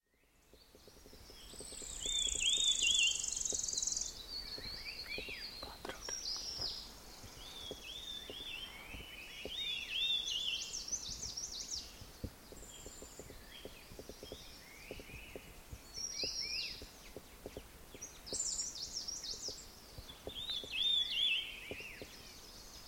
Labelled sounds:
Bar-throated Minla (Actinodura strigula)
- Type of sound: song
- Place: Mount Victoria, Myanmar
- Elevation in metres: 2800
- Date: 2016-03-31 08:00
- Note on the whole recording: 2800m. Singing from tall roadside trees